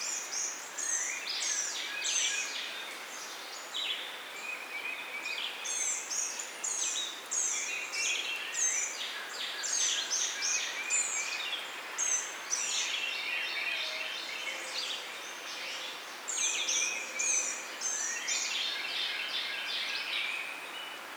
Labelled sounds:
Blue-grey Gnatcatcher (Polioptila caerulea)
- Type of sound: call